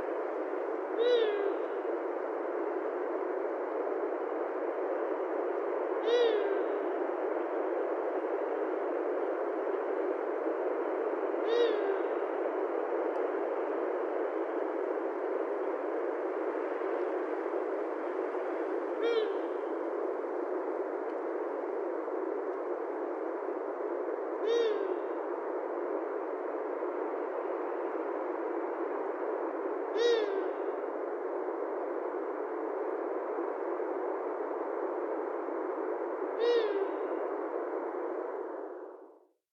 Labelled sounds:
Long-eared Owl (Asio otus)
- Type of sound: song